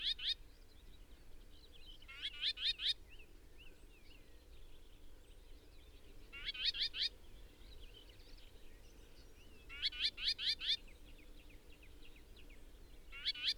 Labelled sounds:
Common Whitethroat (Curruca communis)
- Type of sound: call
- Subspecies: communis
- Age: adult
- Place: Ryedale District (near Helperthorpe), North Yorkshire, England, United Kingdom
- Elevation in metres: 80
- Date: 2021-05-08 05:24